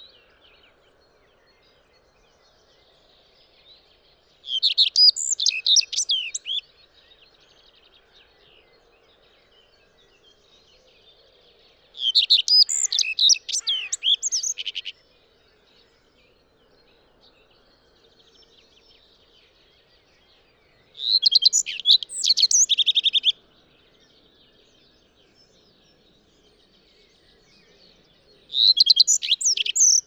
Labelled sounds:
Common Redstart (Phoenicurus phoenicurus)
- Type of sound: song